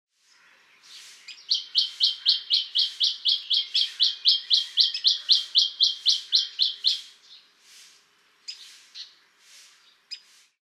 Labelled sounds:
Common Tailorbird (Orthotomus sutorius)
- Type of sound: song
- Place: Jodhpur, Jodhpur, Rajasthan, India
- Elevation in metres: 220
- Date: 2019-02-24 07:30